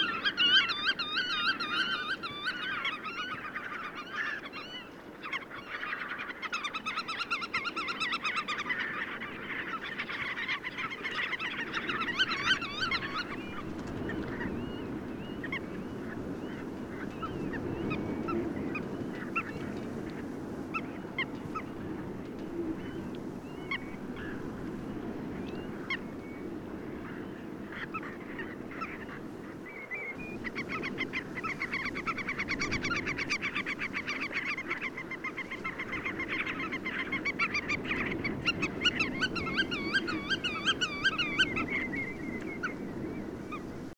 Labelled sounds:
Black-tailed Godwit (Limosa limosa)